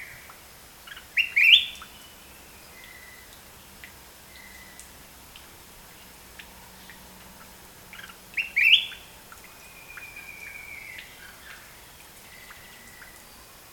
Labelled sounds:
Black-crested Bulbul (Rubigula flaviventris)
- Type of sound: call